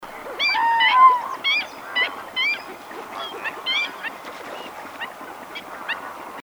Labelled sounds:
Black-winged Stilt (Himantopus himantopus)
- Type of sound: call
- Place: West of Chhari Lake, Kutch, Gujarat (2), India
- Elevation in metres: 10
- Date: 2015-01-18 18:26